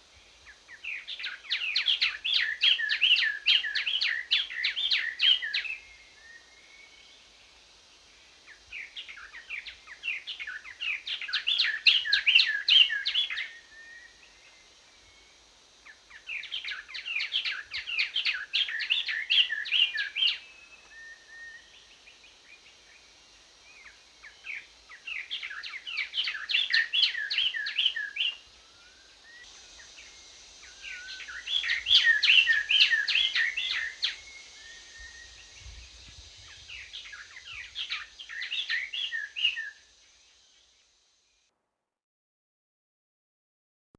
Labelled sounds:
Sooty-capped Babbler (Malacopteron affine)
- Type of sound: call, song
- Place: Danum Valley, Sabah, Borneo, Malaysia
- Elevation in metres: 240